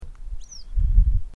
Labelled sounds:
Western Yellow Wagtail (Motacilla flava)
- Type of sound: flight call
- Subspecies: flavissima
- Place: Great Britain (near Thorney), Peterborough, England, United Kingdom
- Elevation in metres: 0
- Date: 2021-07-02 12:30